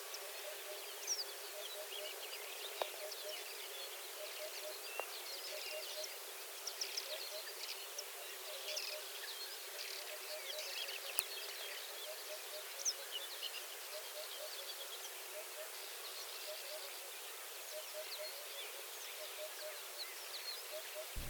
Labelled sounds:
Eurasian Hoopoe (Upupa epops)
- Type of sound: song